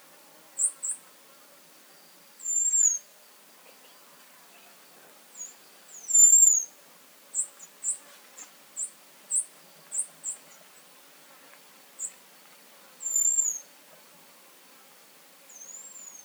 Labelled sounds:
Purplish-mantled Tanager (Iridosornis porphyrocephalus)
- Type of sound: call